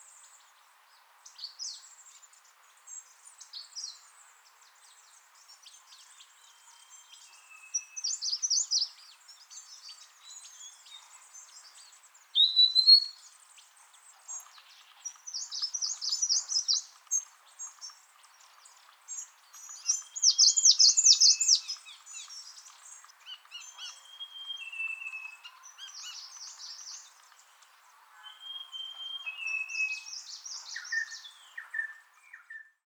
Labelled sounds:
Blyth's Leaf Warbler (Phylloscopus reguloides)